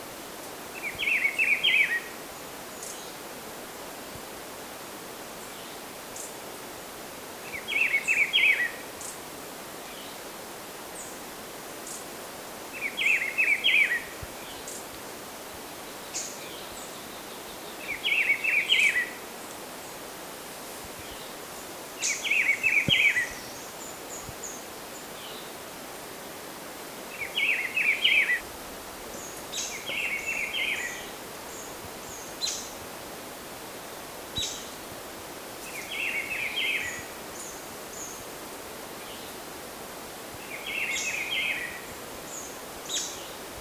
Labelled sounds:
Rufous-browed Peppershrike (Cyclarhis gujanensis)
- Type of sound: song